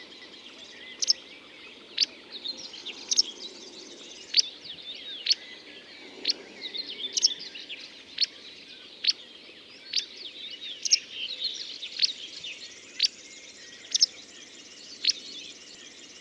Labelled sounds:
White Wagtail (Motacilla alba)
- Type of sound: alarm call, call
- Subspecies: alba
- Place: Penderi, Valles pagasts, Latvia
- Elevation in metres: 40
- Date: 2006-06-10 06:34